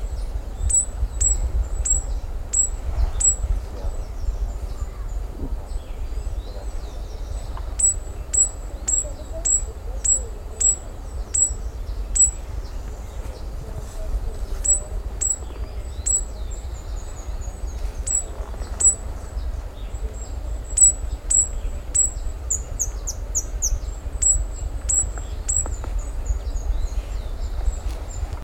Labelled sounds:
White-bellied Hummingbird (Elliotomyia chionogaster)
- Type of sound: song